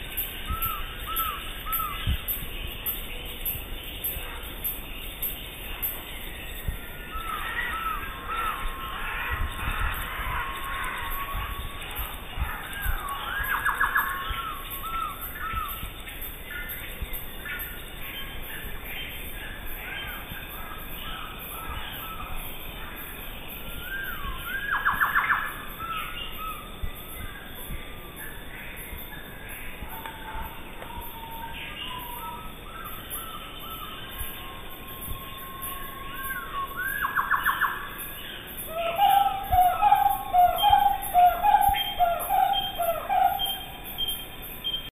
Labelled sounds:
Marbled Wood Quail (Odontophorus gujanensis)
- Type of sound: song